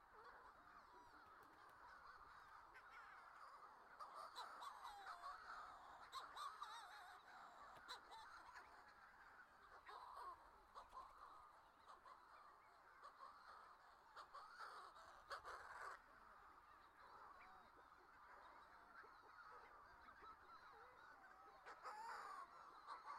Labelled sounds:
Manx Shearwater (Puffinus puffinus)
- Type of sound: call